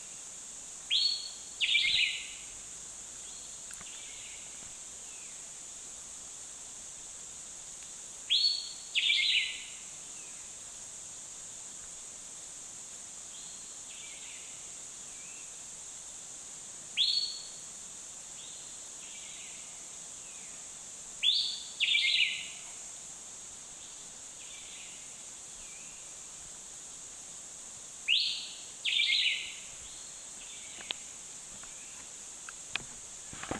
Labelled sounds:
Sombre Greenbul (Andropadus importunus)
- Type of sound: call